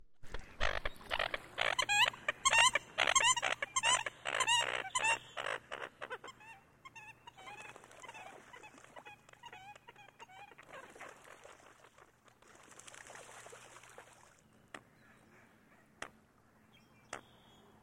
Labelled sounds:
American Coot (Fulica americana)
- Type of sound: call
- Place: Jericho Beach Park (near Vancouver), Metro Vancouver, British Columbia, Canada
- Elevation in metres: 10
- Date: 1989-02-07 07:00